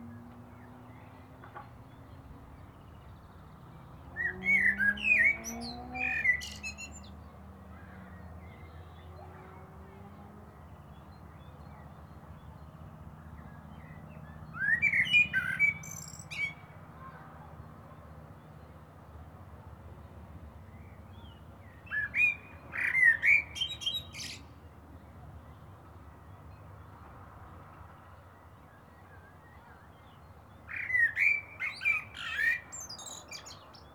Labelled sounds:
Common Blackbird (Turdus merula)
- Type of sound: song